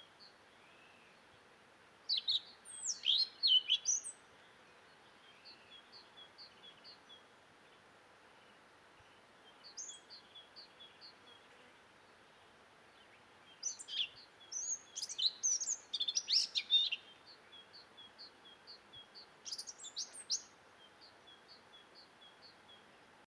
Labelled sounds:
Eurasian Blackcap (Sylvia atricapilla)
- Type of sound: song